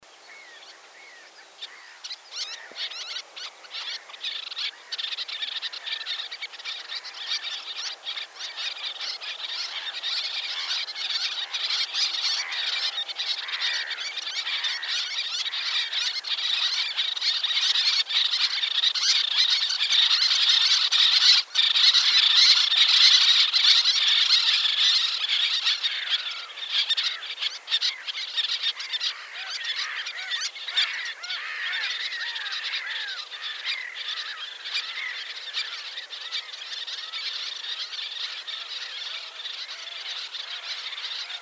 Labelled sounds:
Little Tern (Sternula albifrons)
- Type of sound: flight call
- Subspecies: albifrons
- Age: adult
- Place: Blakeney Point, first half from car park, Norfolk, England, United Kingdom
- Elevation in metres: 0
- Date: 2021-07-09 07:43
- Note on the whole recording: group of 15-20